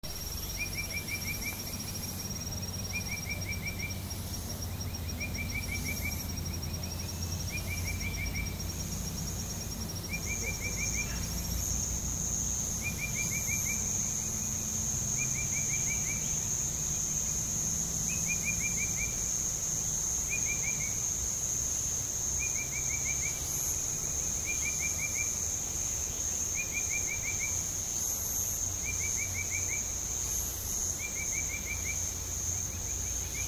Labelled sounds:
Yellow-browed Shrike-Vireo (Vireolanius eximius)
- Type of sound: song
- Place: Guaduas, Cundinamarca, Colombia
- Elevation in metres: 1900
- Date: 2013-05-08 11:40